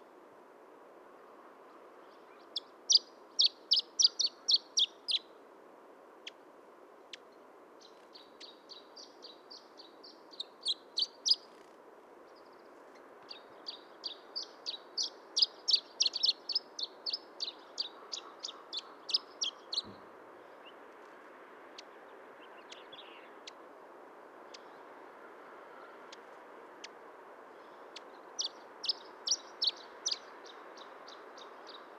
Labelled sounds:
Canary Islands Chiffchaff (Phylloscopus canariensis)